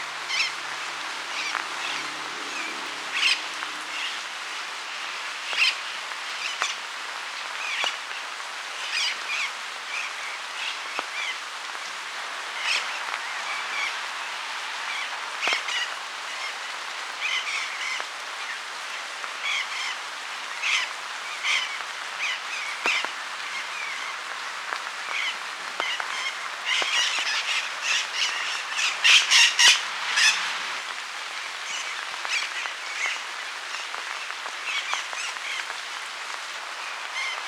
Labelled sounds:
Austral Parakeet (Enicognathus ferrugineus)